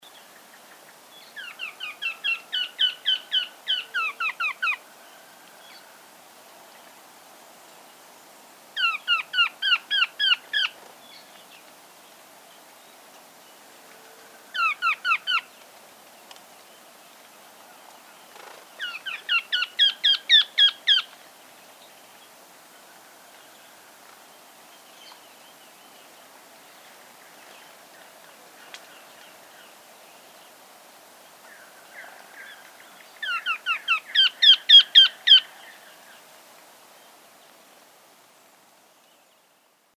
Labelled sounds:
Serra Antwren (Formicivora serrana)
- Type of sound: call
- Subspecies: littoralis
- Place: Massambaba Ecological Reserve, Brazil
- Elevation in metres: 10
- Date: 1998-10-31 06:56